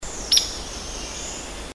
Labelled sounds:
Hairy Woodpecker (Leuconotopicus villosus)
- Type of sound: call
- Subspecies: audubonii
- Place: Cherohala Skyway, North River Rd, Cherokee National Forest, North Carolina, United States
- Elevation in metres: 1350
- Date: 2011-05-29
- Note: "Give me a ping Vashily, ............one ping only!"